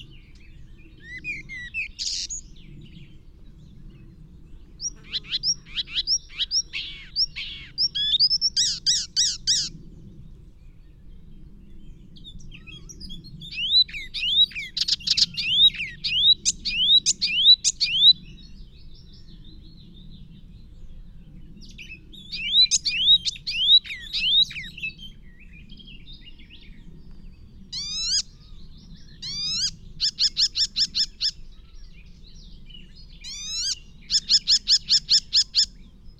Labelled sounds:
Icterine Warbler (Hippolais icterina)
- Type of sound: song